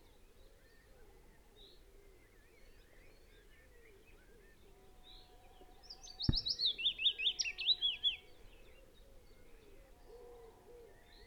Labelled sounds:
Willow Warbler (Phylloscopus trochilus)
- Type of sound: song